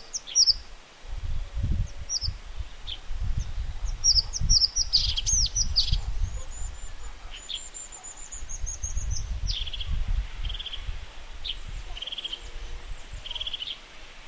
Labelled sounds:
European Crested Tit (Lophophanes cristatus)